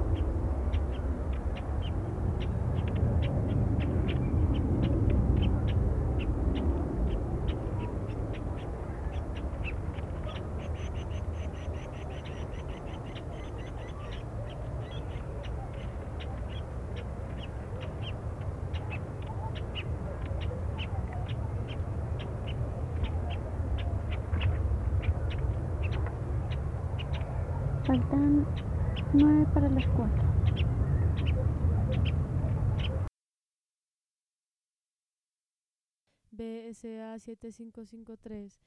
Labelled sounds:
Apolinar's Wren (Cistothorus apolinari)
- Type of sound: song